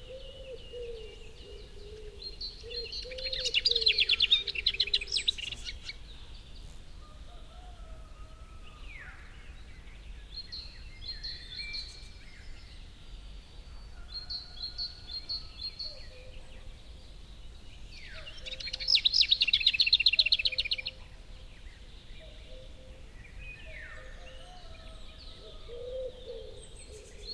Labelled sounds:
Lesser Whitethroat (Curruca curruca)
- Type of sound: song